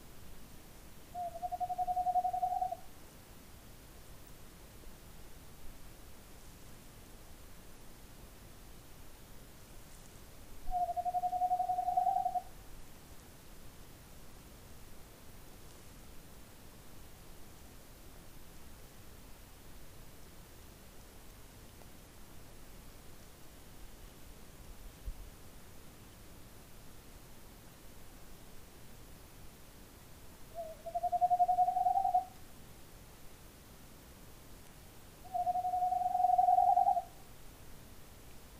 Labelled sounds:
Tawny Owl (Strix aluco)
- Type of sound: call
- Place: Stolowe Mts. National Park (near Kudowa-Zdrój), Kłodzko County, Lower Silesian Voivodeship, Poland
- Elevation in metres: 750
- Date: 2017-02-15 01:00